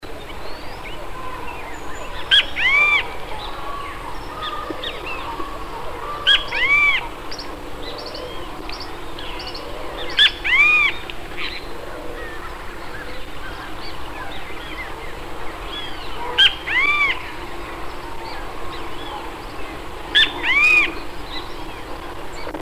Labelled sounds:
Great Kiskadee (Pitangus sulphuratus)
- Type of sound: song
- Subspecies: rufipennis
- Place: Cienaga del Convento (Parque Crocodilia), Vereda El Puerto, Sabanagrande, Atlantico, Colombia
- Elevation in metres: 2
- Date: 2001-05-13 17:00